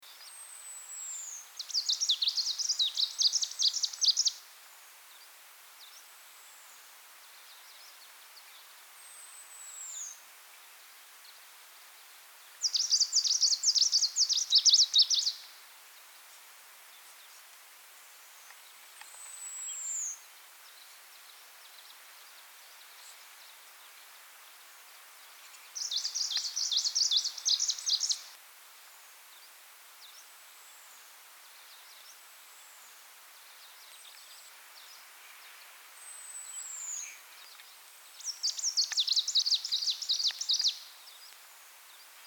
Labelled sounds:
Two-barred Warbler (Phylloscopus plumbeitarsus)
- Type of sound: song
- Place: Barig, forest areas to north, Ulziit, Bayankhongor, Mongolia
- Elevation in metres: 2700
- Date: 2017-05-31 14:25